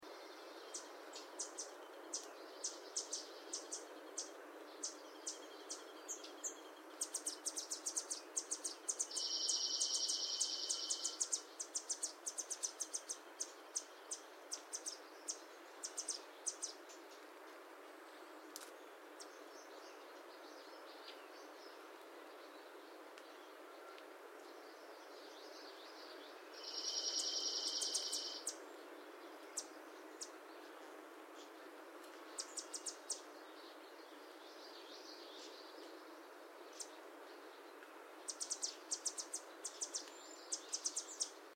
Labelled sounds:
American Yellow Warbler (Setophaga aestiva)
- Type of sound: call
- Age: juvenile
- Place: Seawall, ME, United States
- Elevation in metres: 0
- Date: 2010-07-12